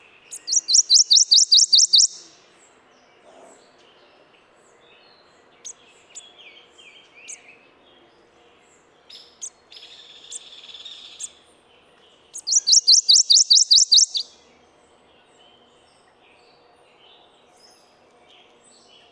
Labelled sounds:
Prothonotary Warbler (Protonotaria citrea)